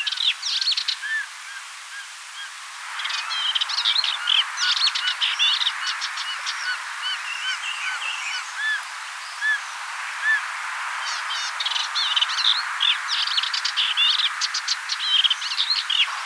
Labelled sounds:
Short-toed Snake Eagle (Circaetus gallicus)
- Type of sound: flight call